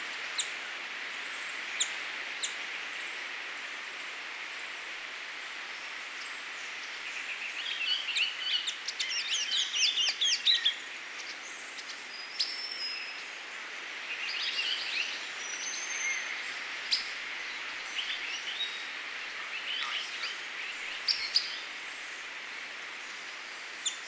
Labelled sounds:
Strong-billed Honeyeater (Melithreptus validirostris)
- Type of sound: song